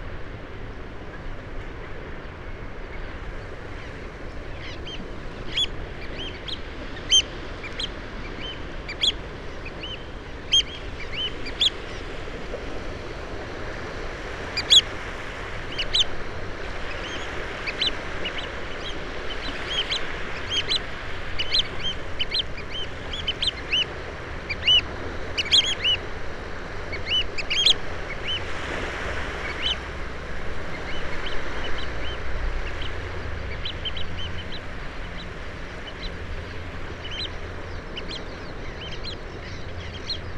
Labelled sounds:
Variable Oystercatcher (Haematopus unicolor)
- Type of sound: call
- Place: Foxton Beach, Horowhenua District, Manawatu-Wanganui, New Zealand
- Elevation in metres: 0
- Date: 2013-10-08 13:30